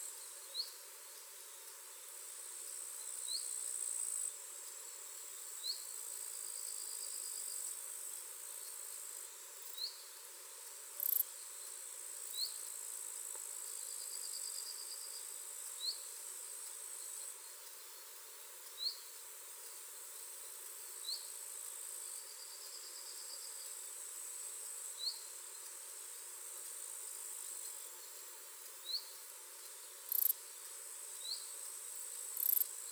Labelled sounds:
Common Chiffchaff (Phylloscopus collybita)
- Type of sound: call, song
- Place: Bobingen / Schwettinger -in Bayern, Germany
- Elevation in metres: 516
- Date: 2018-07-19